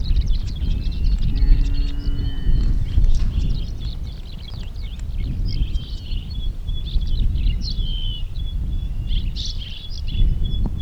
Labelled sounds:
Melodious Lark (Mirafra cheniana)